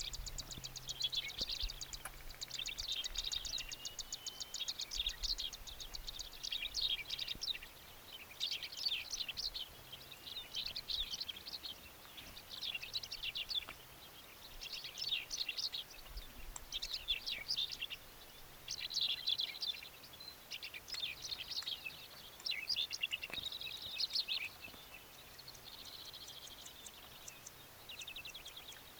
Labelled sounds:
Melodious Lark (Mirafra cheniana)
- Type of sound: song